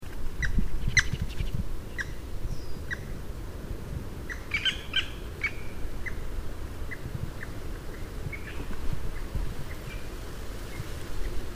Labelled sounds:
Grey-headed Woodpecker (Picus canus)
- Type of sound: call
- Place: Muráň, Slovakia
- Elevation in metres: 400
- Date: 2010-09-30 14:00